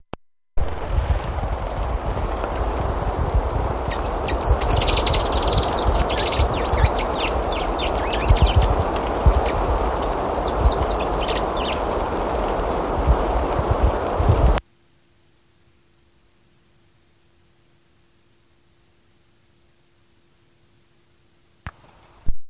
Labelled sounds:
Apurimac Brushfinch (Atlapetes forbesi)
- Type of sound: song, song response to playback
- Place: Peru Huanipaca Road, Peru
- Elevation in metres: 3325